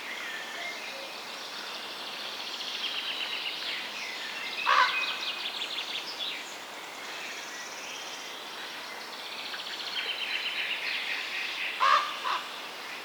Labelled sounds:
Northern Raven (Corvus corax)
- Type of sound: call